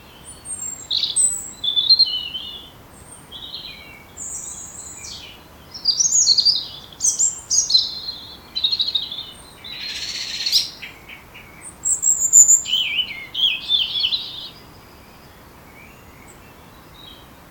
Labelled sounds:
European Robin (Erithacus rubecula)
- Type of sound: song